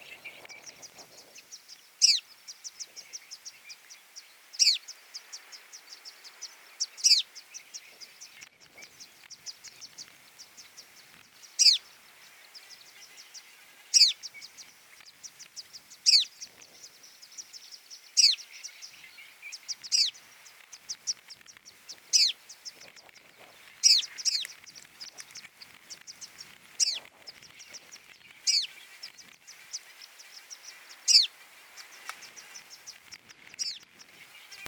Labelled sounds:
Orange-breasted Sunbird (Anthobaphes violacea)
- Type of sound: call